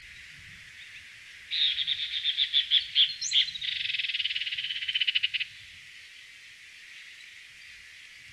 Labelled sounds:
Striated Earthcreeper (Geocerthia serrana)
- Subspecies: serrana